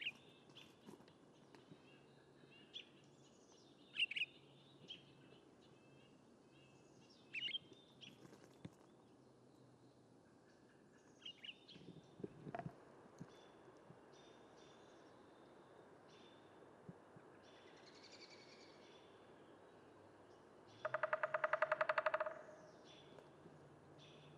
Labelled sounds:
American Three-toed Woodpecker (Picoides dorsalis)
- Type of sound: drumming